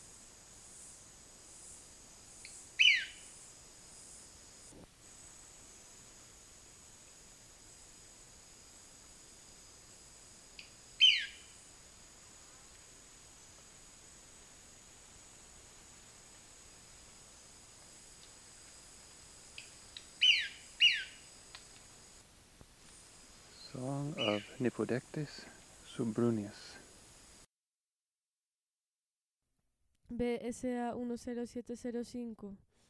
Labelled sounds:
Brownish Twistwing (Cnipodectes subbrunneus)